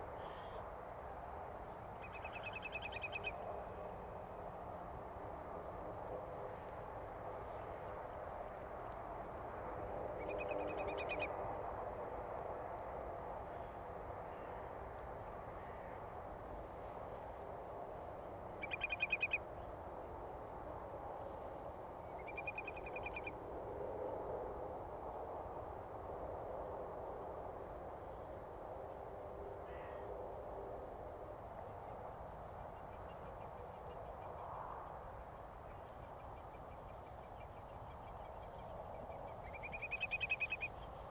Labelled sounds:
Eurasian Whimbrel (Numenius phaeopus)
- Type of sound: flight call